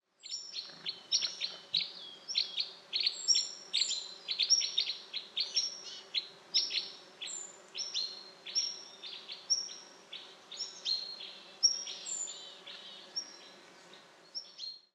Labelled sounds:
Red Crossbill (Loxia curvirostra)
- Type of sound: flight call
- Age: juvenile
- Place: Kåddis, Umeå, Västerbottens län, Sweden
- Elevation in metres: 60
- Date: 2023-07-22 07:00
- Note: SNR 37dB (ISO/ITU). Call type N4/C